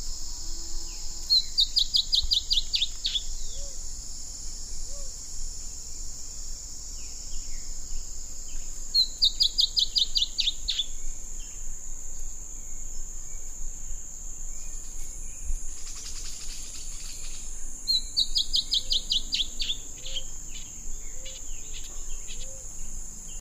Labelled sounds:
Bertoni's Antbird (Drymophila rubricollis)
- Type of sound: call